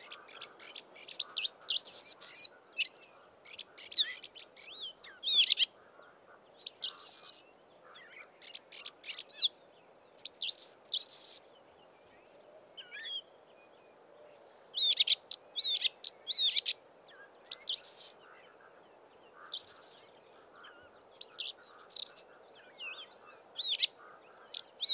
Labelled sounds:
Fiscal Flycatcher (Melaenornis silens)
- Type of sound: song